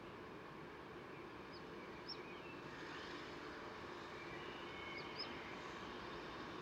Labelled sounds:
Eurasian Coot (Fulica atra)
- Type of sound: nocturnal flight call
- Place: Kreisfreie Stadt Augsburg (near Augsburg), Schwaben, Bayern, Germany
- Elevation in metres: 480
- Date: 2024-04-09 05:29
- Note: 12dB Noise reduction, Highpass filter 1kHz